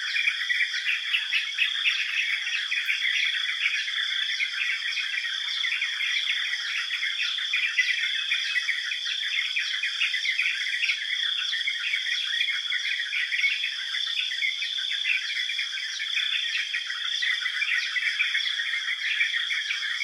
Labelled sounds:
Yellow-vented Bulbul (Pycnonotus goiavier)